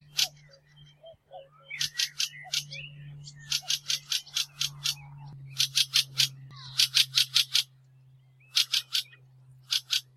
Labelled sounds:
Fieldfare (Turdus pilaris)
- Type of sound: call
- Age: adult
- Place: Region Hannover (near Laatzen), Niedersachsen, Germany
- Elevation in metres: 60
- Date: 2016-04-23 13:00